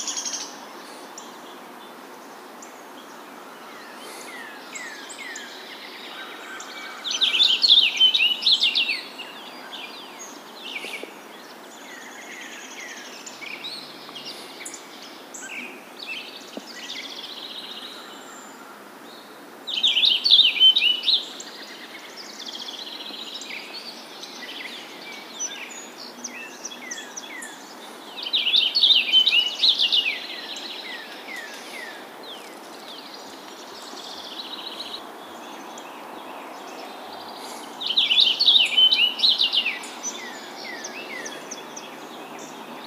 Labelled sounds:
Purple Finch (Haemorhous purpureus)
- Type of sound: song